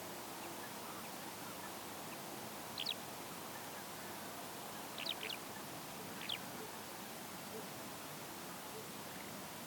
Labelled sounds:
Eurasian Skylark (Alauda arvensis)
- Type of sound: flight call
- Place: Essen, Antwerpen, Vlaanderen, Belgium
- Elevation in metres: 30
- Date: 2018-11-03 00:00